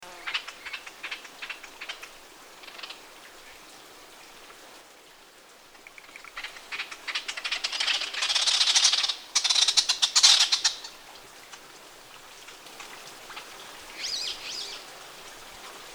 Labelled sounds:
Grey-barred Wren (Campylorhynchus megalopterus)
- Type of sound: call
- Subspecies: nelsoni
- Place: Cerro San Felipe, Oaxaca, Mexico
- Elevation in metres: 2900
- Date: 2015-03-30 15:06